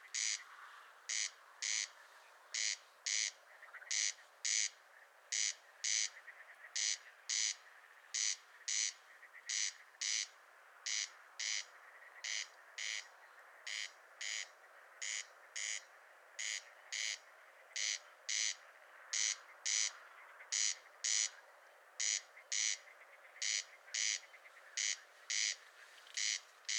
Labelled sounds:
Corn Crake (Crex crex)
- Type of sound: song